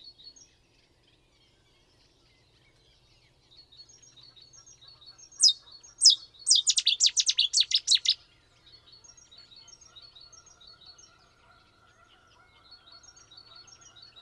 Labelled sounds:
Cetti's Warbler (Cettia cetti)
- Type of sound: song